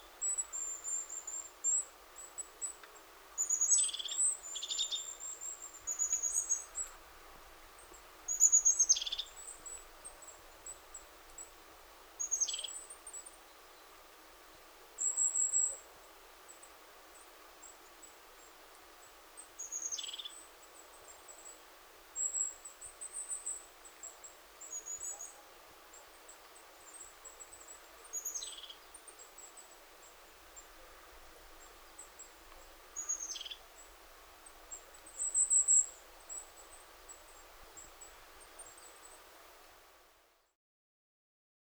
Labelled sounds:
European Crested Tit (Lophophanes cristatus)
- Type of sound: call